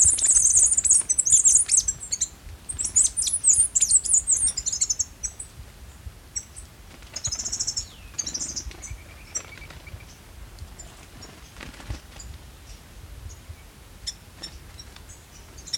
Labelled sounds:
Blue-capped Tanager (Sporathraupis cyanocephala)